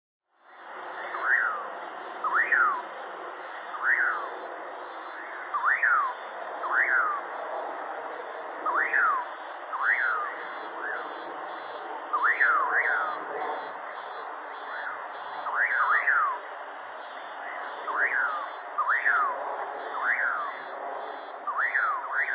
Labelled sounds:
Pauraque (Nyctidromus albicollis)
- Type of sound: song
- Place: Parque Nacional del Arroz (La Guaira)Estación Ferrocarril Caldas Viejo, Alvarado, Tolima, Colombia
- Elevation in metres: 400
- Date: 2020-01-09 20:28
- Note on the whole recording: dos Individuos diferentes a la grabación XC520542